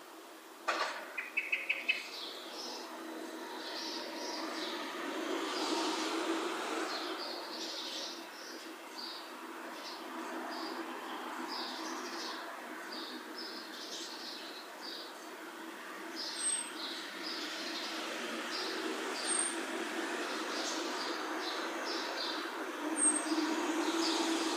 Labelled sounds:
Common Blackbird (Turdus merula)
- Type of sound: call